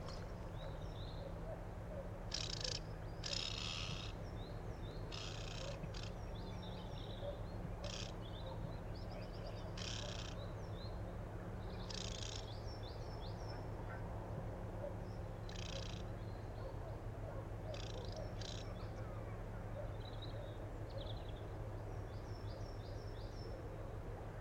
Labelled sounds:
Mistle Thrush (Turdus viscivorus)
- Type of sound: call
- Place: Courtown, Wexford, County Wexford, Ireland
- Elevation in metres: 10
- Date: 2022-01-17 10:00